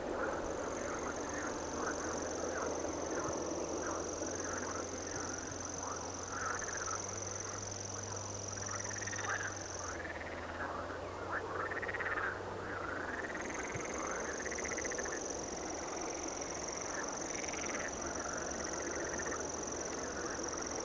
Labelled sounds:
Common Grasshopper Warbler (Locustella naevia)
- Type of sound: song